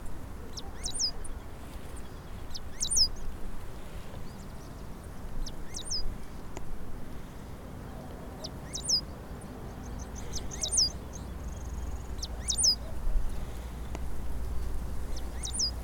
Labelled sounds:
Pampa Finch (Embernagra platensis)
- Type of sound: call
- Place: Arroyo Ludueña, Funes, Santa Fe, Argentina
- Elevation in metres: 20
- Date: 2022-08-14 09:20
- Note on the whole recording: Posados en una Acacia caven. En el segundo 36 vocaliza la otra ave. Perched in Acacia caven. At second 36 the other bird sings